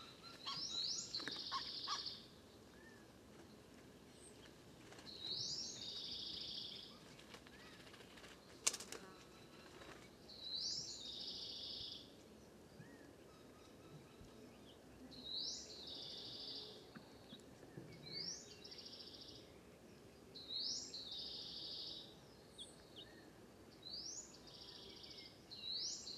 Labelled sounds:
Gila Woodpecker (Melanerpes uropygialis)